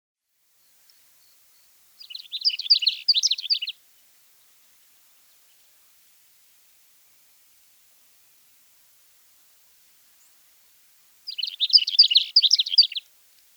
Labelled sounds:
Bell's Sparrow (Artemisiospiza belli)
- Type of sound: song
- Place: Proctor Valley Rd, San Diego County, California, United States
- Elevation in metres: 170
- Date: 2022-02-17 08:55